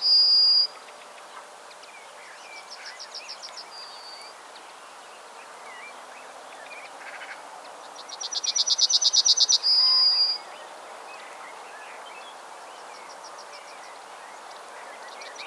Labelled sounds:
Yellowhammer (Emberiza citrinella)
- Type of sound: song